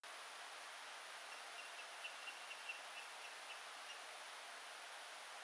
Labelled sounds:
Water Rail (Rallus aquaticus)
- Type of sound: NFC, Nocturnal Flight Call, flight call
- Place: Rochefort, Charente-Maritime, Nouvelle-Aquitaine, France
- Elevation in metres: 0
- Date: 2019-06-05 01:00